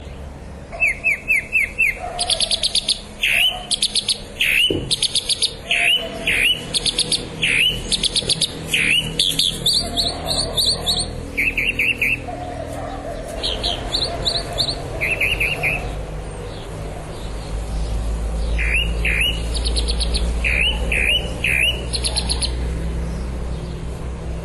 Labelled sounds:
Chalk-browed Mockingbird (Mimus saturninus)
- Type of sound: song
- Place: Salto, Salto, Uruguay
- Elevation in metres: 40
- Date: 2016-06-09 14:00